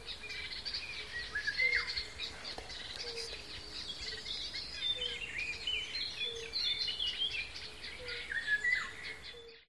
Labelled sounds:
Eurasian Golden Oriole (Oriolus oriolus)
- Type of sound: song
- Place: Kněžmost, Mladá Boleslav District, Central Bohemian Region, Czech Republic
- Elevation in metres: 240
- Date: 2016-06-19 14:00